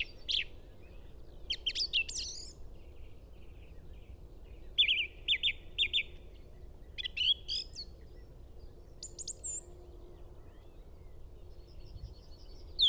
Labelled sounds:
Song Thrush (Turdus philomelos)
- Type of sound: song